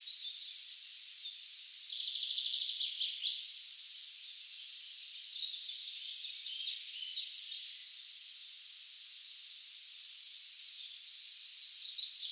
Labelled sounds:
Goldcrest (Regulus regulus)
- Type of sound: song
- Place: Siebentischwald, Augsburg, Bavarian Swabia, Bavaria, Germany
- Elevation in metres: 500
- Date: 2014-05-26 05:30